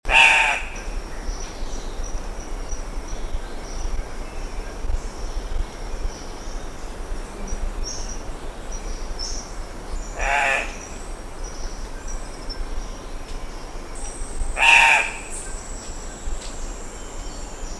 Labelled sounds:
Andean Cock-of-the-rock (Rupicola peruvianus)
- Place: Territorio Kofán, Cuenca alta de los ríos Rumiyaco y Ranchería-Maloca Taita Querubín, Colombia
- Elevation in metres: 800
- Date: 1998-01-09